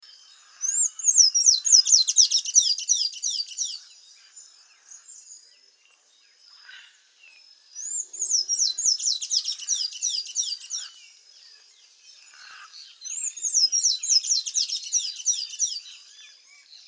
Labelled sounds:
Sayaca Tanager (Thraupis sayaca)
- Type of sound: dawn song
- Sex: male
- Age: adult
- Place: Barba Azul Nature Reserve, Beni, Bolivia
- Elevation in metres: 150
- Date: 2021-11-12 05:35
- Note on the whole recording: subspecies ? (boliviana vs. obscura)